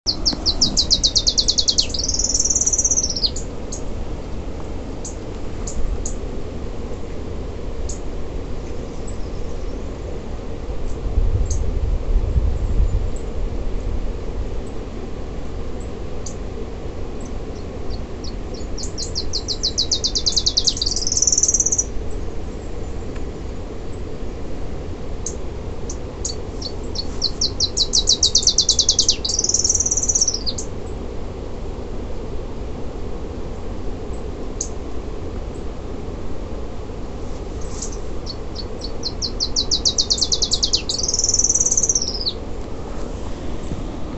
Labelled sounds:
Black-crested Warbler (Myiothlypis nigrocristata)
- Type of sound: song
- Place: Villamaría, Caldas, Colombia
- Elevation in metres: 3500
- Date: 2020-09-19 13:30